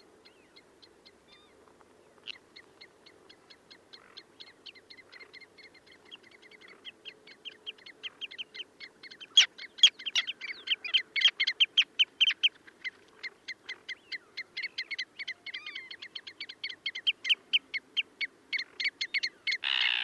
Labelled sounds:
Arctic Tern (Sterna paradisaea)
- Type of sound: alarm call